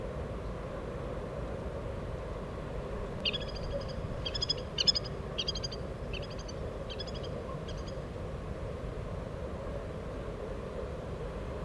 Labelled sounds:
Collared Pratincole (Glareola pratincola)
- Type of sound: flight call
- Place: Devesa de L'Albufera, Valencia, Spain
- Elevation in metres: 0
- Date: 2023-06-27 22:00